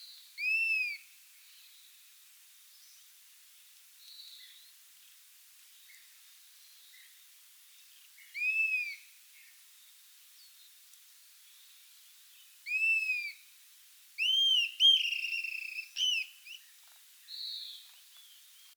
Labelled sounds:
Dusky-capped Flycatcher (Myiarchus tuberculifer)